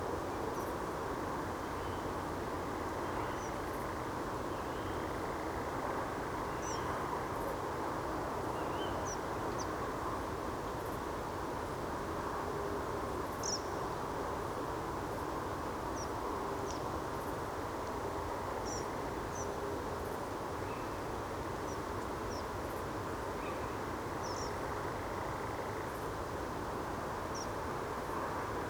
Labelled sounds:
European Pied Flycatcher (Ficedula hypoleuca)
- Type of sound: nocturnal flight call
- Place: Forêt de Sénart (near Montgeron), Essonne, Île-de-France, France
- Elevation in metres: 90
- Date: 2021-08-14 05:17
- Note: 2 ind minimum. Perhaps 3. 5h17